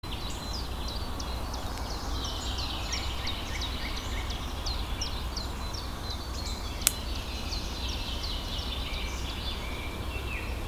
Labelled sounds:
Common Chiffchaff (Phylloscopus collybita)
- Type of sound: song
- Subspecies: abietinus
- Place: Bavlinskiy rayon, Respublika Tatarstan, Russian Federation
- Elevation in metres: 240
- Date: 2016-05-03 04:30